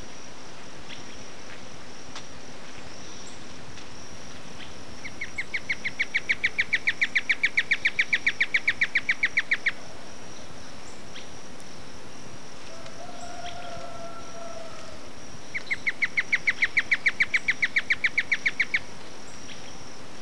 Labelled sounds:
Black-hooded Antwren (Formicivora erythronotos)
- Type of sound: song